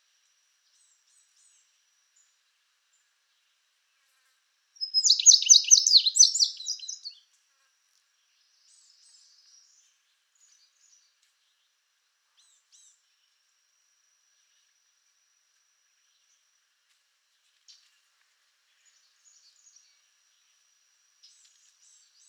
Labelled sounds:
Indigo Bunting (Passerina cyanea)
- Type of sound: song